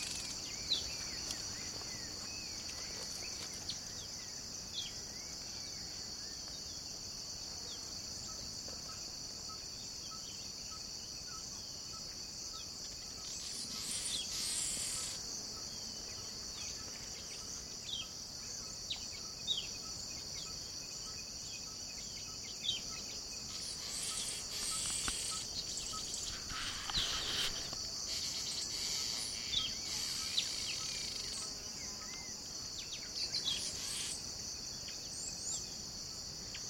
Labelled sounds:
Southern Masked Weaver (Ploceus velatus)
- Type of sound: song